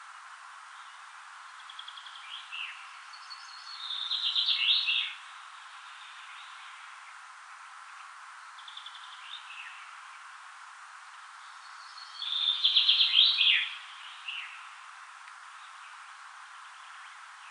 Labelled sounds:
Common Chaffinch (Fringilla coelebs)
- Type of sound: song